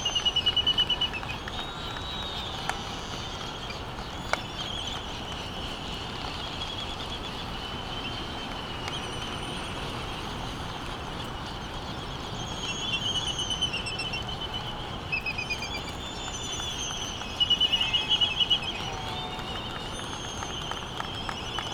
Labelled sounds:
Laysan Albatross (Phoebastria immutabilis)
- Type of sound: display